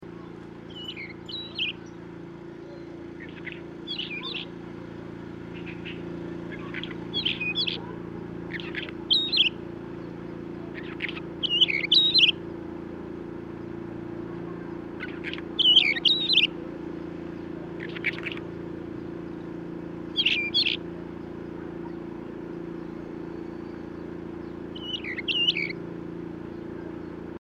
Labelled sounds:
Hume's Wheatear (Oenanthe albonigra)
- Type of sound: song
- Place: Khor Fakkan, Sharjah, United Arab Emirates
- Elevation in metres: 420
- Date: 2021-12-17 08:30